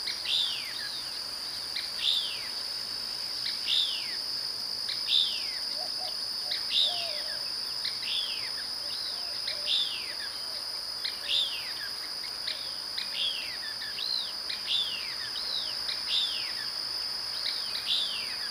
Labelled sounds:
Couch's Kingbird (Tyrannus couchii)
- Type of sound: song